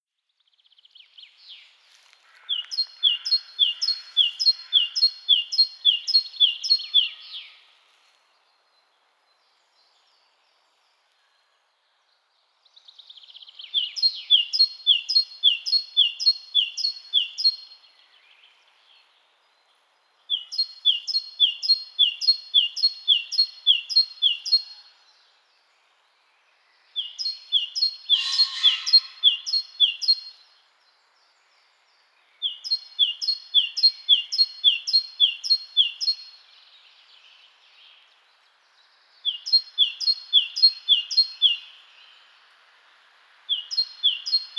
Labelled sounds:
Great Tit (Parus major)
- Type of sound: song
- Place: Hindsgavl Dyrehave etc., Denmark
- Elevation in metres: 30
- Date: 2020-04-10 12:50